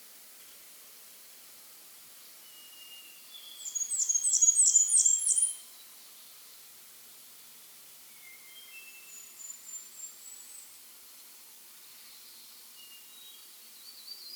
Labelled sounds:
Blackburnian Warbler (Setophaga fusca)
- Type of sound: song